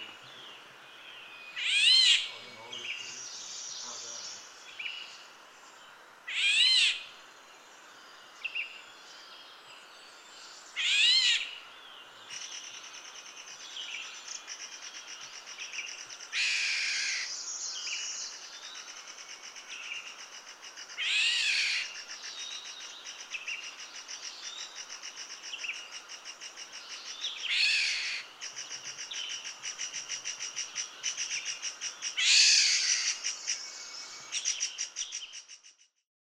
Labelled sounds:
Maroon Oriole (Oriolus traillii)
- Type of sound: call